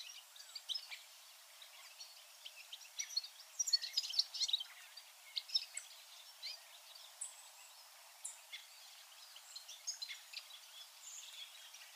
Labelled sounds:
Redwing (Turdus iliacus)